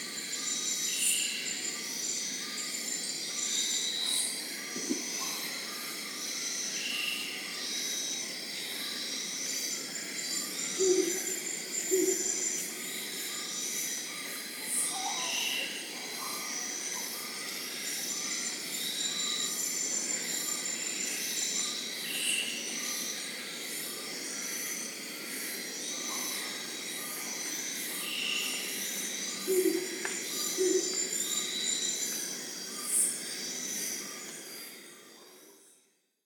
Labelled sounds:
Barred Eagle-Owl (Bubo sumatranus)
- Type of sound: song